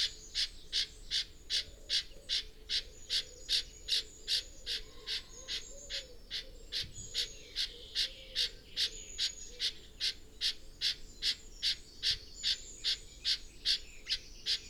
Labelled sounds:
Red-legged Partridge (Alectoris rufa)
- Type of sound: call